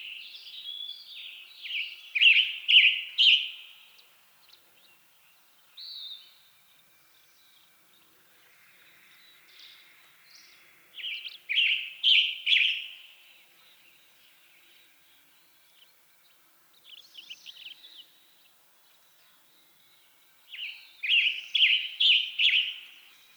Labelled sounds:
Western Tanager (Piranga ludoviciana)
- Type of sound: song